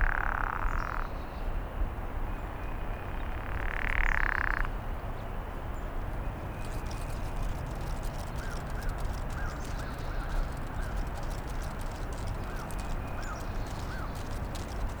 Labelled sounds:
Pickerel Frog (Lithobates palustris)
- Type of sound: advertisement call
- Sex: male
- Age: adult
- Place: GWNF, Bealer's Ferry Pond, Page County, Virginia, United States
- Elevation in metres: 200
- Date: 2024-03-28 11:30